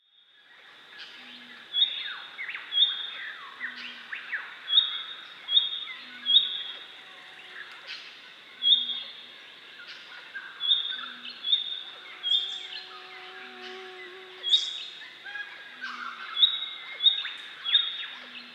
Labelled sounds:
Yellow-tufted Honeyeater (Lichenostomus melanops)
- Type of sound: call
- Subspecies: melanops
- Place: Coorongooba campground, Wollemi NP, New South Wales, Australia
- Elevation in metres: 280
- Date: 2019-03-04 07:00
- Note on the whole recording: Single note whistles - quite similar to the calls of White-throated Treecreeper (Cormobates leucophaea) except these have a slight upward inflection